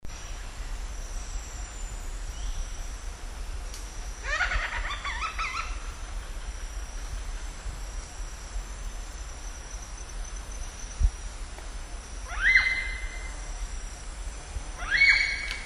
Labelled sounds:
Tickell's Brown Hornbill (Anorrhinus tickelli)
- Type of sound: call
- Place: Kaeng Krachan National Park, Thailand
- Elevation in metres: 330
- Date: 2009-12-18 17:44
- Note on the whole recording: Aka Rusty-cheeked Hornbill